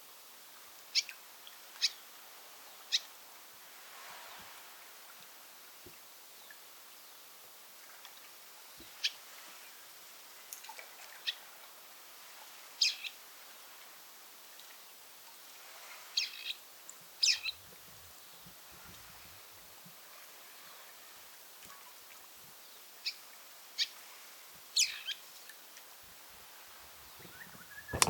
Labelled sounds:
Pacific Swallow (Hirundo tahitica)
- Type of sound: song